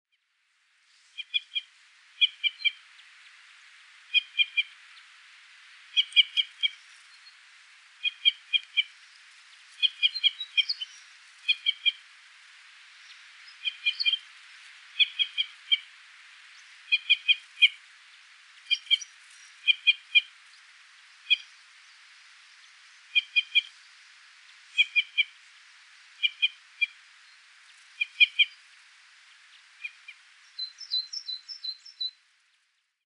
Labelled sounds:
Red Crossbill (Loxia curvirostra)
- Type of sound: call
- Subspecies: curvirostra
- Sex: male
- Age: adult
- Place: Farley Moor, Derbyshire, England, United Kingdom
- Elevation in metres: 300
- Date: 2021-03-29 14:00